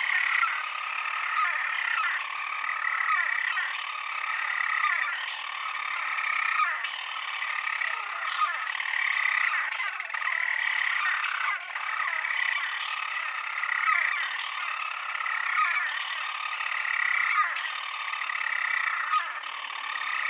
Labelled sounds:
European Storm Petrel (Hydrobates pelagicus)
- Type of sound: song